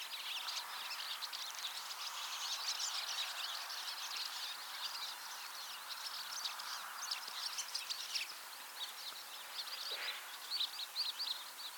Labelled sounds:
Barn Swallow (Hirundo rustica)
- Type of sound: call, flight call
- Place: Rodersdorf, Dorneck, Solothurn, Switzerland
- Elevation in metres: 360
- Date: 2022-08-30 12:40
- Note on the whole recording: large mixed flow hunting insects and calling/chattering